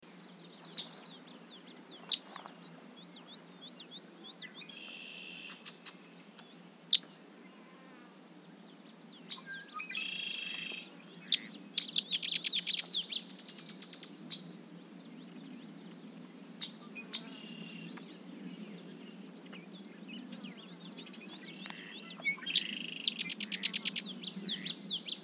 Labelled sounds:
Sedge Wren (Cistothorus stellaris)
- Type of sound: song
- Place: Fermilab, DuPage County, Illinois, United States
- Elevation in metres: 220
- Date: 2018-05-27 12:52